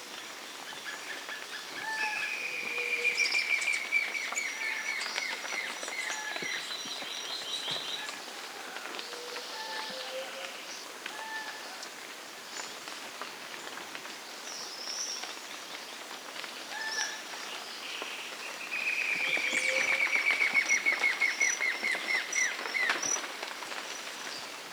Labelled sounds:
Straight-billed Woodcreeper (Dendroplex picus)
- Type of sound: song
- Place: Quebrada Madrigal, Cambao, Cundinamarca, Colombia
- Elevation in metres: 220
- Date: 2022-08-06 06:42
- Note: DCB 852-15g